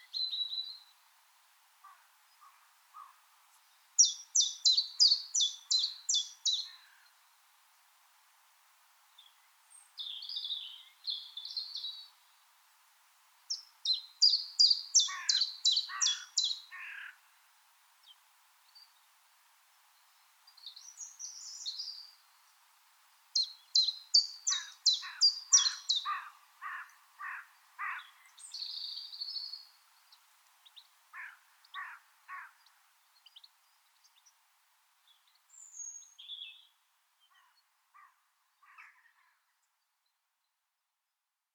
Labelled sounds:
Common Chiffchaff (Phylloscopus collybita)
- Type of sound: song